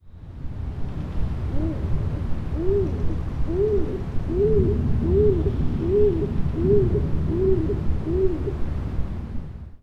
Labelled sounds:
Stock Dove (Columba oenas)
- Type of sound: song
- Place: Tychy, Mikołów County, śląskie, Poland
- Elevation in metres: 300
- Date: 2019-07-07 14:44
- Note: The same bird as XC485071. Beech forest, recorder left under the tree with the nest hole, low pass filter 1000 Hz 6 dB, windy, ZOOM H1